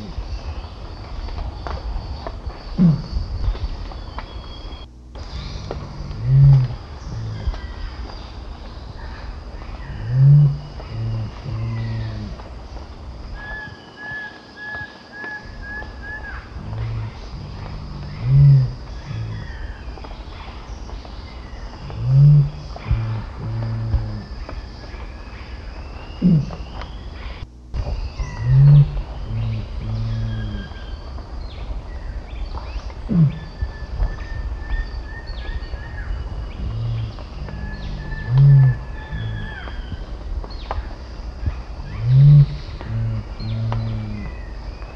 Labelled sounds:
Razor-billed Curassow (Mitu tuberosum)
- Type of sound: song